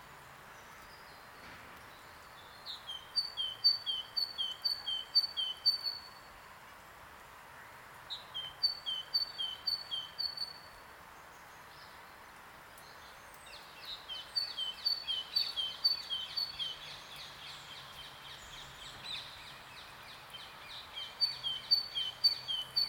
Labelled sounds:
Great Tit (Parus major)
- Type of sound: song